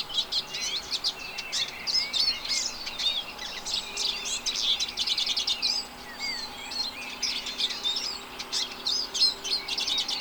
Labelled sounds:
Eurasian Siskin (Spinus spinus)
- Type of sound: song